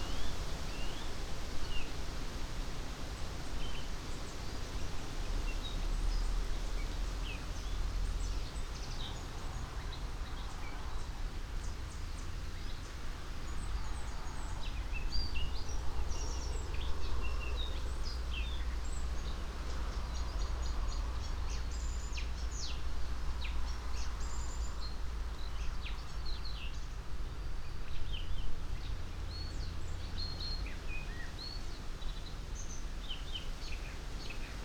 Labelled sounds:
Eurasian Blackcap (Sylvia atricapilla)